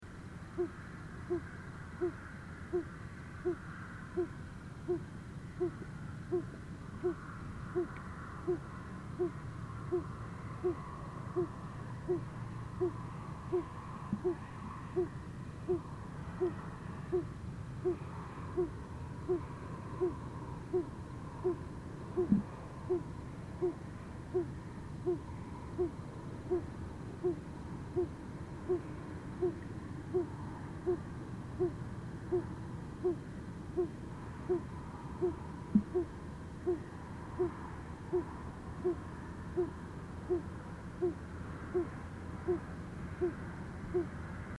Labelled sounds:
Pallid Scops Owl (Otus brucei)
- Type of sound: call
- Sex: male
- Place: Khatmat Milalah, Oman
- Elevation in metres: 0
- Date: 2010-01-25 08:30
- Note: WOWOWOWOW! Bird in tree right next to our tent, stunner and a species I really wanted to record!